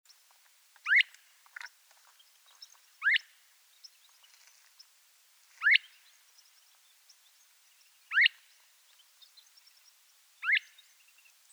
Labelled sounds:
LeConte's Thrasher (Toxostoma lecontei)
- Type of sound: call
- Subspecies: lecontei
- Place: Mohawk Dunes, Yuma County, Arizona, United States
- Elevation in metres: 150
- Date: 2019-02-05 07:08